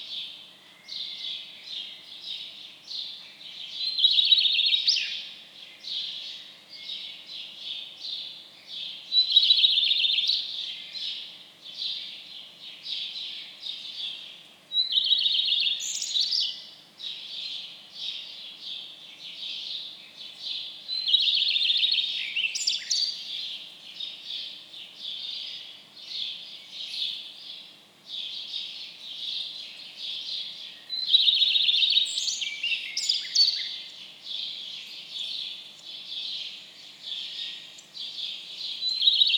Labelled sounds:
Common Redstart (Phoenicurus phoenicurus)